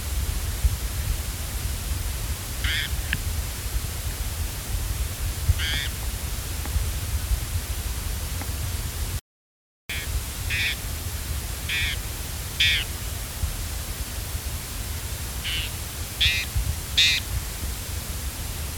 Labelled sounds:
Steinbach's Canastero (Pseudasthenes steinbachi)
- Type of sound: call